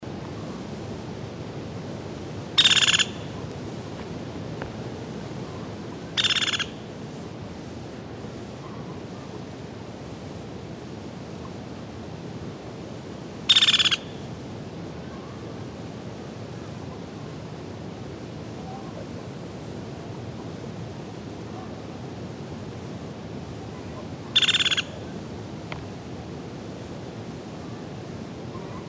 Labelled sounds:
Crimson-mantled Woodpecker (Colaptes rivolii)
- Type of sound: call
- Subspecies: brevirostris
- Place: Carchi: Loma Laurel, Ecuador
- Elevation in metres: 2350
- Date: 1997-08-12 18:25